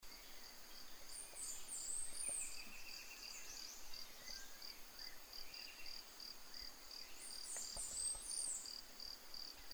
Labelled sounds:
Chestnut-capped Brushfinch (Arremon brunneinucha)
- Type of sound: song
- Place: Bonanza - Brisas de la Biosfera, Olancho, Honduras
- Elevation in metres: 800
- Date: 2015-07-03 09:00